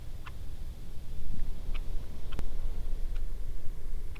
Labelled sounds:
European Nightjar (Caprimulgus europaeus)
- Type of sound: flight call
- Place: Bernissart, Hainaut, Wallonie, Belgium
- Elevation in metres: 20
- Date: 2020-06-24 23:00
- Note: One bird calling while in flight less than 2 meter overhead passing. This call is not loud, must be near the bird to ear it. Due to fact this specie is endangered in Wallonia, to avoid disturbances, the location of the recording is not correct (this my my home, not far from the recording). For the correct location for conservation or scientific purposes, contact me in order to get the coordinates. recorded with Telinga and Mxpre3